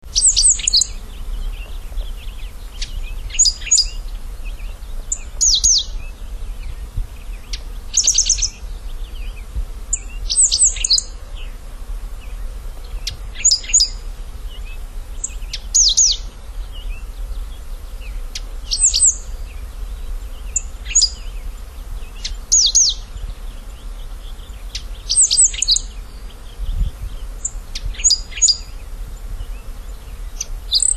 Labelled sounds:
Five-striped Sparrow (Amphispizopsis quinquestriata)
- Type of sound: song
- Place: FR 217 above California Gulch, Santa Cruz County, Arizona, United States
- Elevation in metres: 1200
- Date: 2015-07-24 18:30